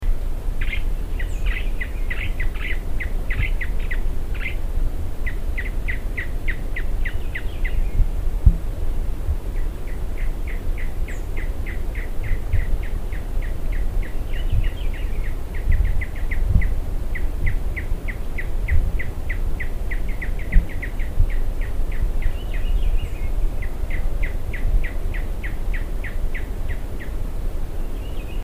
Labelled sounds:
Southern White-fringed Antwren (Formicivora grisea)
- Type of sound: song
- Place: Passo de Camaragibe, Alagoas, Brazil
- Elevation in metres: 10
- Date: 2011-06-05 07:00
- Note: FNJV 30298